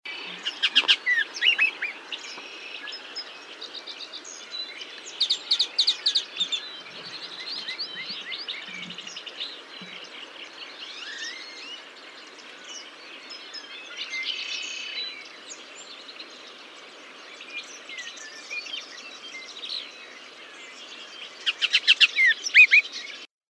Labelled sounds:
Bullock's Oriole (Icterus bullockii)
- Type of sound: song
- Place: Crow Valley Campground, Pawnee Grasslands, CO, United States
- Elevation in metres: 1500
- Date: 2014-06-04 05:05